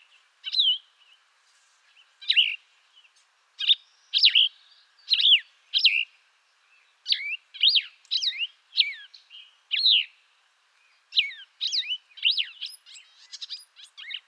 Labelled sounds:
Plumbeous Vireo (Vireo plumbeus)